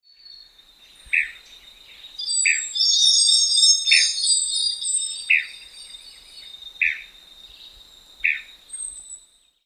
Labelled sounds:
Olivaceous Elaenia (Elaenia mesoleuca)
- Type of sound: call
- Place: Campo Belo do Sul - Santa Catarina State, Brazil
- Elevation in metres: 1017
- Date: 2011-12-10 10:25